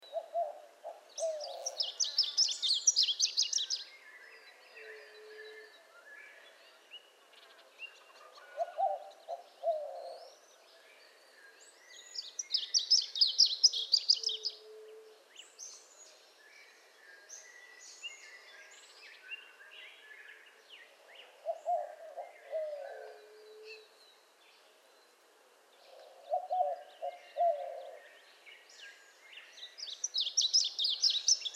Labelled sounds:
Varied Bunting (Passerina versicolor)
- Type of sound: song
- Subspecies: dickeyae
- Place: Minas Nuevas, Álamos, Sonora, Mexico
- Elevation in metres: 500
- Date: 2019-07-22 08:42
- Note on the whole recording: adult male on an exposed perch 15 m up on the top of a dead tree; different from any recorded earlier (individual no 3); Arroyo Aguamarina